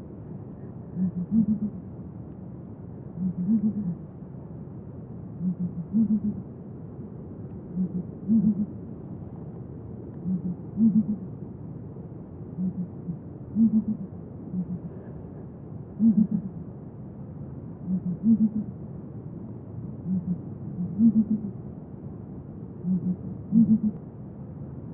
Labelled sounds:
Southern Ground Hornbill (Bucorvus leadbeateri)
- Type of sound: call